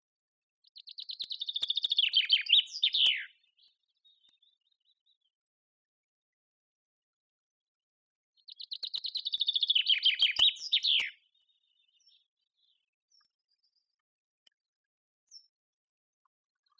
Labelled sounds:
Common Chaffinch (Fringilla coelebs)
- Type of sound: song